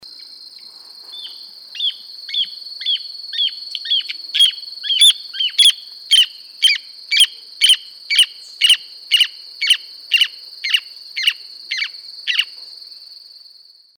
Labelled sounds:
Orange-breasted Thornbird (Phacellodomus ferrugineigula)
- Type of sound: duet, song
- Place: Intervales State Park. Residential area, Brazil
- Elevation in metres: 830
- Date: 2004-04-06 17:51
- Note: Low scrub. At least 30 mins after playback